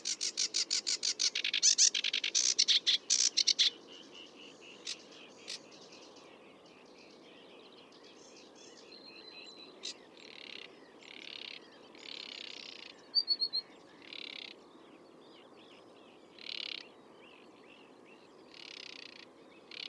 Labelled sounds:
Sedge Warbler (Acrocephalus schoenobaenus)
- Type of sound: song